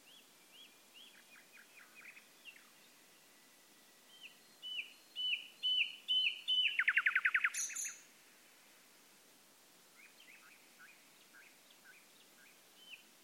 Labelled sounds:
Common Nightingale (Luscinia megarhynchos)
- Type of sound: song